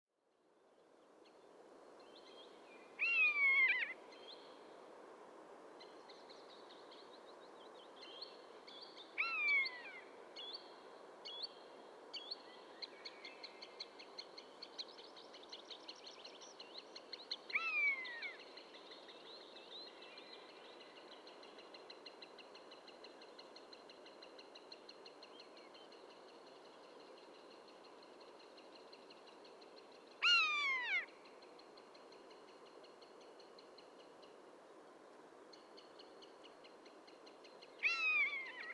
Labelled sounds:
Common Buzzard (Buteo buteo)
- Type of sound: alarm call
- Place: Eskilmossen, Almnäs Hjo Västra Götalands län, Sweden
- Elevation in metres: 220
- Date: 2016-05-18 15:34
- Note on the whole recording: Green Sandpiper alarm in background